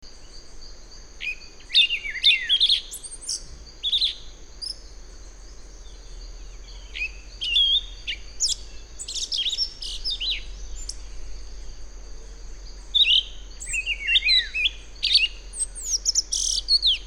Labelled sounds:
Yellow-legged Thrush (Turdus flavipes)
- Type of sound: song
- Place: Barinitas, Bolivar, Barinas, Venezuela
- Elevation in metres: 1400
- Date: 2009-02-18 10:00